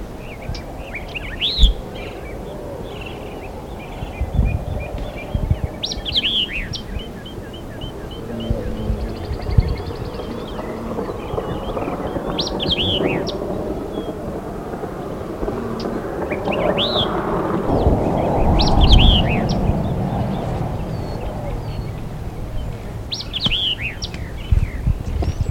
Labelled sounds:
White-eyed Vireo (Vireo griseus)
- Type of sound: song